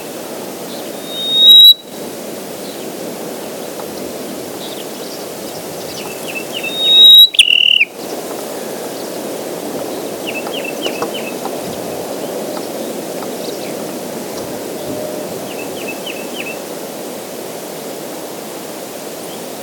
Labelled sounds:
African Rock Pipit (Anthus crenatus)
- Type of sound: song